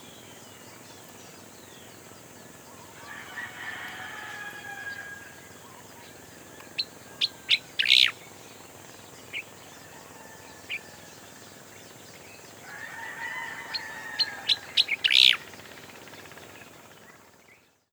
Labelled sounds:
Striated Grassbird (Megalurus palustris)
- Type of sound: song